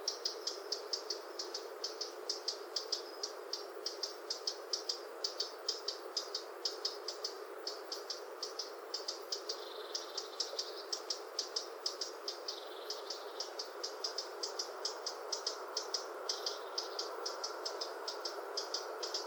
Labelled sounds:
Eurasian Blackcap (Sylvia atricapilla)
- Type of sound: alarm call